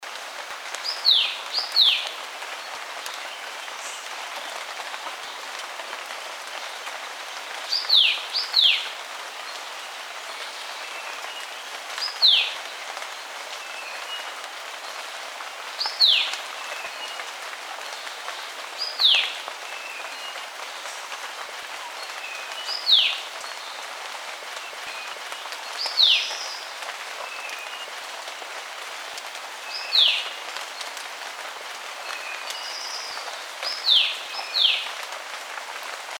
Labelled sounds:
Buff-breasted Babbler (Pellorneum tickelli)
- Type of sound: call
- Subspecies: tickelli
- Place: Bukit Fraser, border of Pahang and Selangor, Malaysia
- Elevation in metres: 1100
- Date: 2014-04-05 08:07
- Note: A pair present but probably only one calling